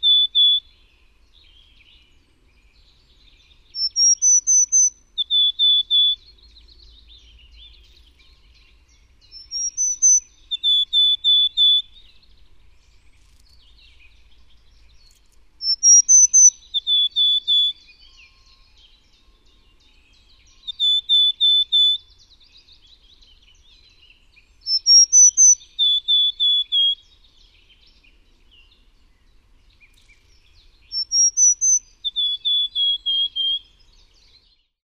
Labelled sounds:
Willow Tit (Poecile montanus)
- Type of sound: song